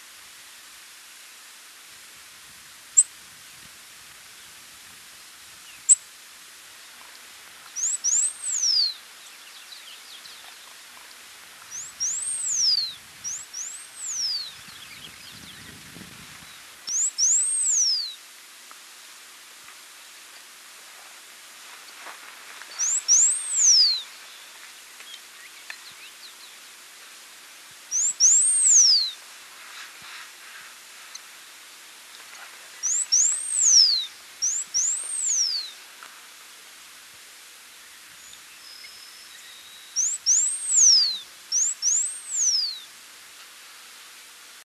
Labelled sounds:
Blue Finch (Porphyrospiza caerulescens)